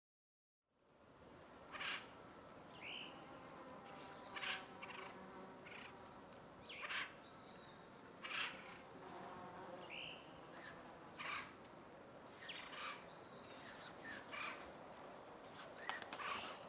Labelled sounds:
Acorn Woodpecker (Melanerpes formicivorus)
- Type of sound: begging call, call
- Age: juvenile
- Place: Rustler Park/Barfoot Park Junction, Chiricahua Mtns, Arizona, United States
- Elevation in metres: 2600
- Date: 2012-08-11 06:47